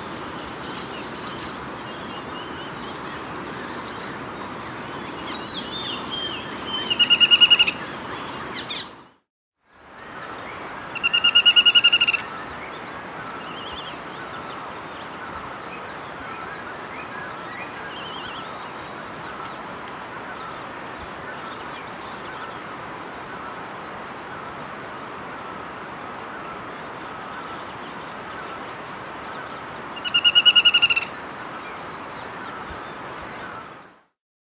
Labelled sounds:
Rufous Woodpecker (Micropternus brachyurus)
- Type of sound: song